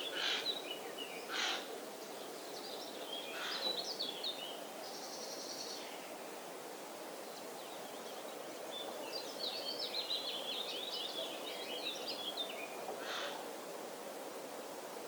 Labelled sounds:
Eurasian Blackcap (Sylvia atricapilla)